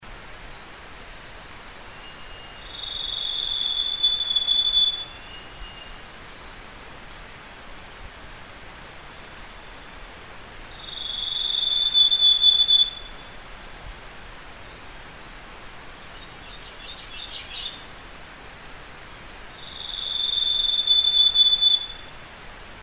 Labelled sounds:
Slaty Robin (Peneothello cyanus)
- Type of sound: song
- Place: Syoubri, Arfak Mountains, Papua, Indonesia
- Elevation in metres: 1500
- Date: 2008-08-17